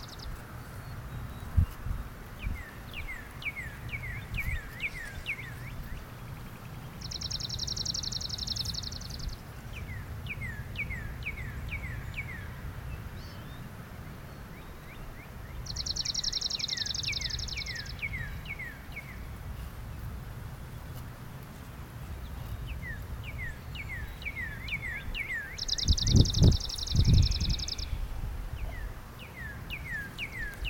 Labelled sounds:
Swamp Sparrow (Melospiza georgiana)
- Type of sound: song